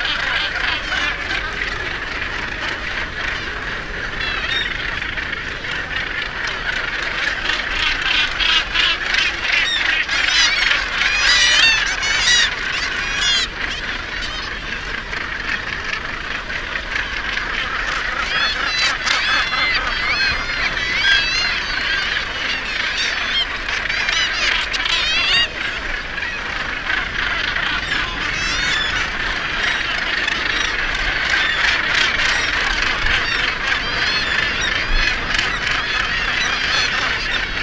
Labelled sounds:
Northern Gannet (Morus bassanus)